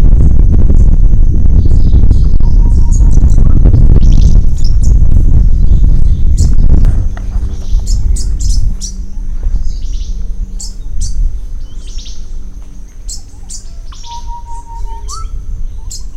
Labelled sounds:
Rufous-and-white Wren (Thryophilus rufalbus)